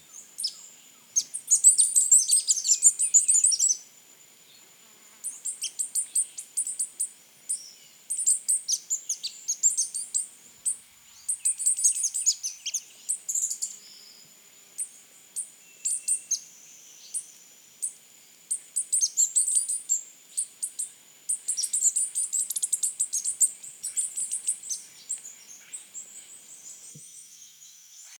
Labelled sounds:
Opal-rumped Tanager (Tangara velia)